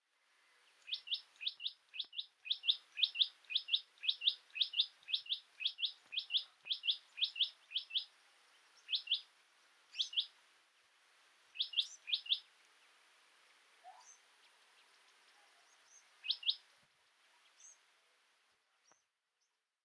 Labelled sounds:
Common Tailorbird (Orthotomus sutorius)
- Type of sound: song
- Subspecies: maculicollis
- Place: Nong Pen, Vientiane Prefecture, Laos
- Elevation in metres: 170
- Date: 2020-05-03 06:30